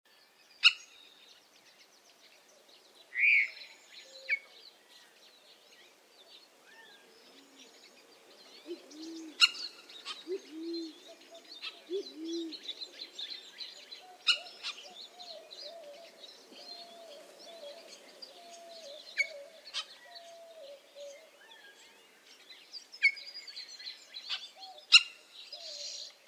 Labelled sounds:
Bullock's Oriole (Icterus bullockii)
- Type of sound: call
- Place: Portal, Arizona, United States
- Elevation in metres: 1400
- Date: 2009-05-23 06:46
- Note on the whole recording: rattles by female, cherk calls and whistle by adult male; 2nd recording of these individuals